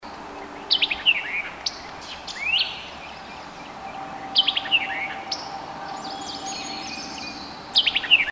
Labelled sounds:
White-eyed Vireo (Vireo griseus)
- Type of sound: song
- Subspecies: griseus
- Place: Chota Wildlife Refuge, Tennessee, United States
- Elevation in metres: 260
- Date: 2013-05-23 18:30